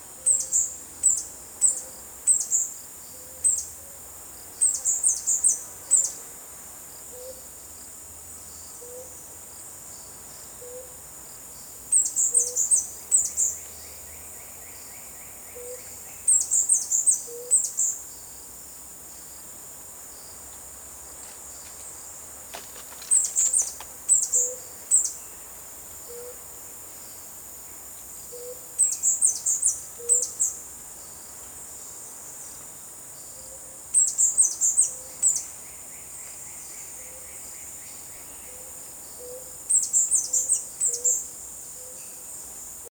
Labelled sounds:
Charming Hummingbird (Polyerata decora)
- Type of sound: song